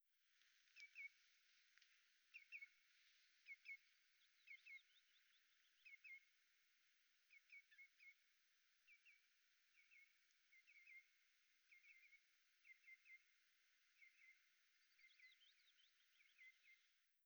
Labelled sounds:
Common Greenshank (Tringa nebularia)
- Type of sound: song
- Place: Kirakkajoki P (near Inari), Pohjois-Lappi, Lappi, Finland
- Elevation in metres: 130
- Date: 2022-06-09 10:00